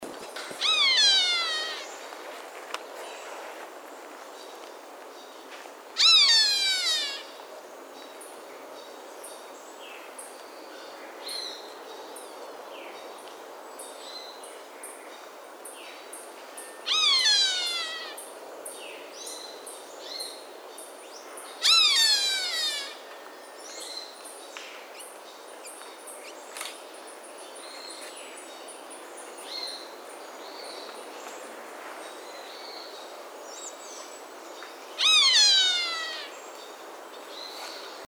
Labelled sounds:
Slender-billed Kite (Helicolestes hamatus)
- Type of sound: call
- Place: Peperpot plantation, Suriname
- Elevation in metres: 3
- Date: 2011-03-05 09:40
- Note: Natural vocalizations from perched bird in open Cecropia about 12-15m up in disturbed swamp forest